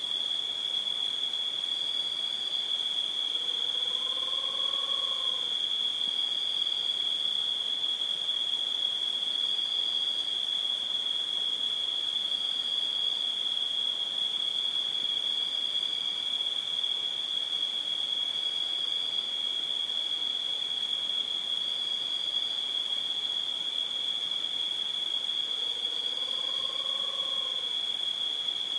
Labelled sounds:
West Peruvian Screech Owl (Megascops roboratus)
- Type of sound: song